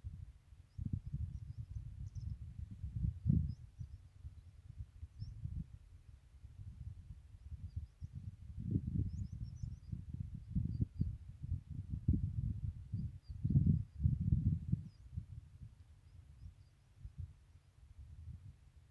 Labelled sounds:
Horned Lark (Eremophila alpestris)